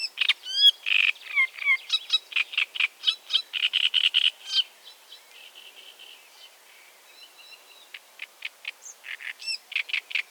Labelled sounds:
Great Reed Warbler (Acrocephalus arundinaceus)
- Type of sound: song